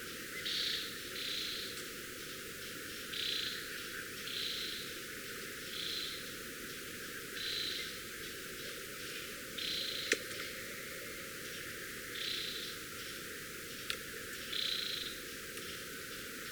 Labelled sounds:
Cinnamon Bracken Warbler (Bradypterus cinnamomeus)
- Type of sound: call